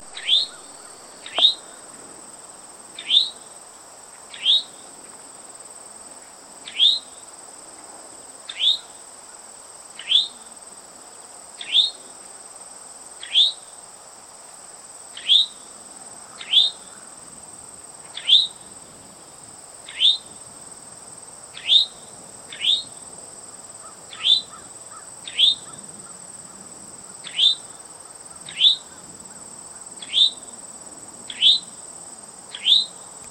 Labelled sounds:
Eastern Towhee (Pipilo erythrophthalmus)
- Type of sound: call
- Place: Augusta State Airport, Kennebec County, Maine, United States
- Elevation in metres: 80
- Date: 2014-08-17 14:56